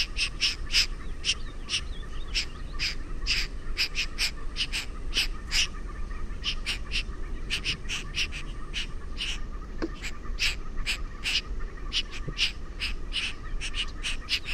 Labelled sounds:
Band-backed Wren (Campylorhynchus zonatus)
- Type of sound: call